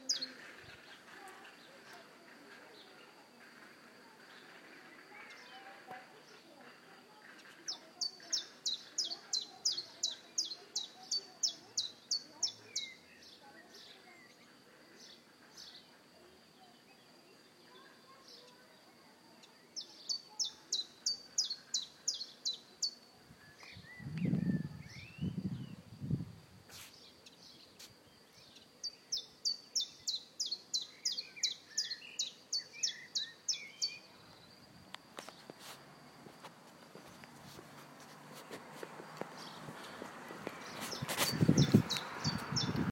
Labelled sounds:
Common Chiffchaff (Phylloscopus collybita)
- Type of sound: call, song
- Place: Saint-Cyr-sur-Loire, France
- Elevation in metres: 100
- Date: 2020-05-03 16:00
- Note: Thank you for your help in identifying this bird :-)